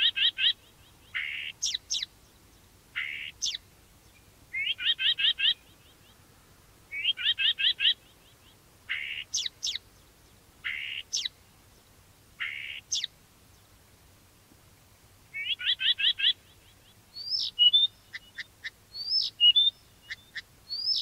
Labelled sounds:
Blyth's Reed Warbler (Acrocephalus dumetorum)